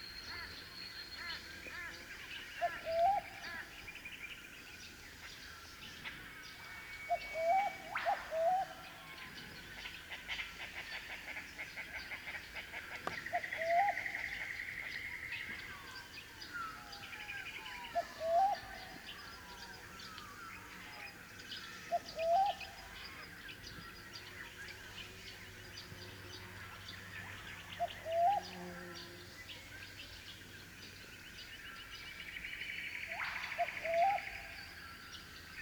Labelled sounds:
Bar-shouldered Dove (Geopelia humeralis)
- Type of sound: song